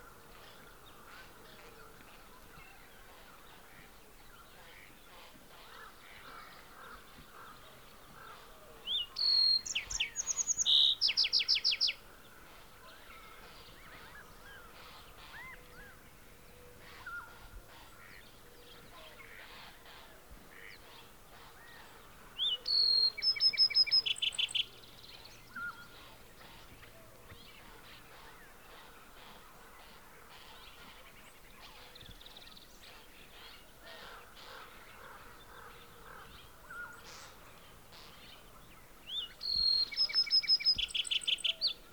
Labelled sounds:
Lark Sparrow (Chondestes grammacus)
- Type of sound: song